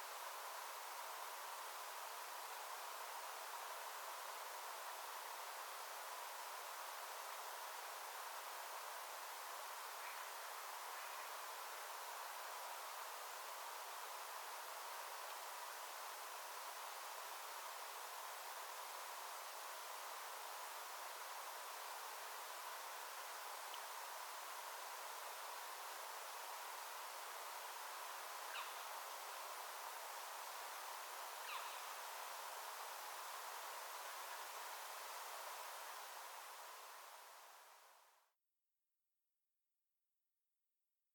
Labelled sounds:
Boreal Owl (Aegolius funereus)
- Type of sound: nocturnal flight call